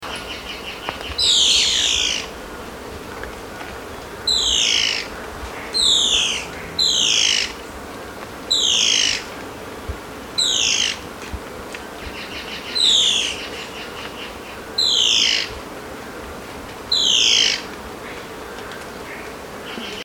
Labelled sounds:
Black-spotted Bare-eye (Phlegopsis nigromaculata)
- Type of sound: call
- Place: Pousada Jardim da Amazônia, Brazil
- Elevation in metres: 300
- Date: 2018-07-04 07:00